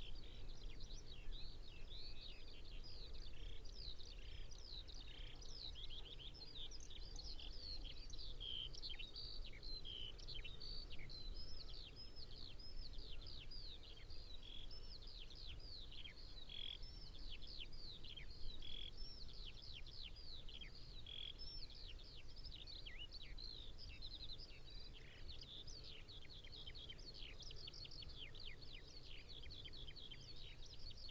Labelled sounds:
Eurasian Skylark (Alauda arvensis)
- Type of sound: song